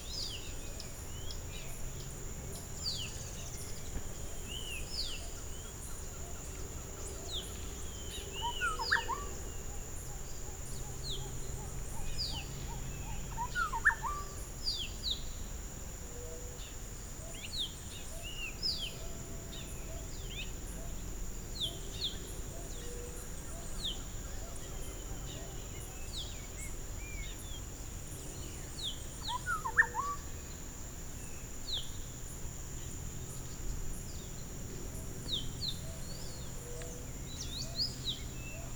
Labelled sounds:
Black-bellied Wren (Pheugopedius fasciatoventris)
- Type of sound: song